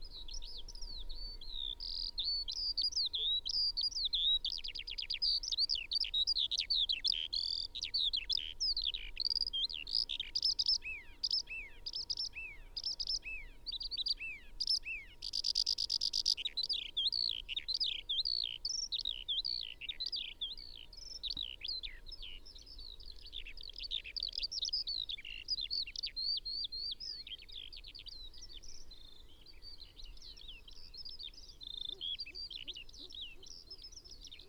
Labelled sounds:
Eurasian Skylark (Alauda arvensis)
- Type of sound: song
- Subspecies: arvensis
- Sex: male
- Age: adult
- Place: Ryedale District (near West Lutton), North Yorkshire, England, United Kingdom
- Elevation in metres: 120
- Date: 2023-06-28 07:01